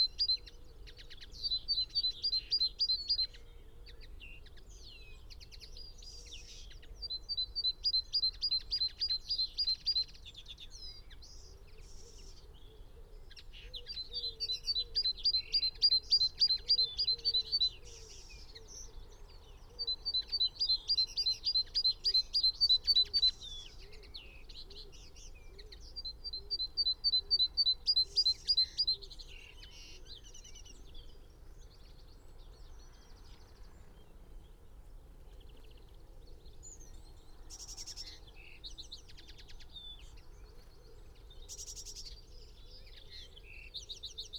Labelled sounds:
Great Tit (Parus major)
- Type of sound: song